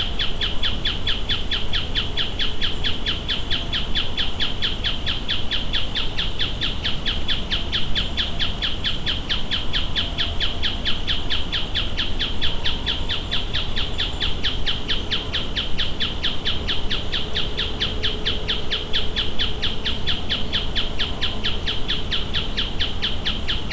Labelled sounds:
Magdalena Tapaculo (Scytalopus rodriguezi)
- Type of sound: song